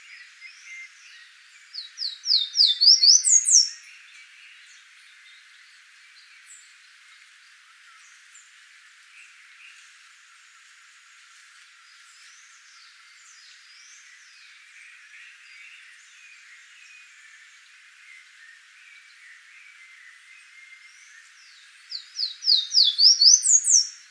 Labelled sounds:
Golden-crowned Warbler (Basileuterus culicivorus)
- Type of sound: song
- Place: Serra dos Órgãos National Park - RJ, Brazil
- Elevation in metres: 1400
- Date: 2015-10-02 11:00